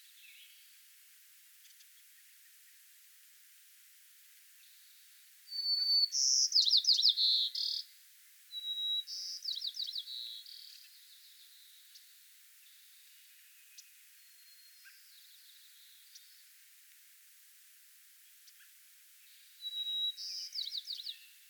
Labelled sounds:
White-crowned Sparrow (Zonotrichia leucophrys)
- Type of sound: song
- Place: Rattlesnake Lake, North Bend, King County, Washington, United States
- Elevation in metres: 280
- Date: 2015-04-16 6:47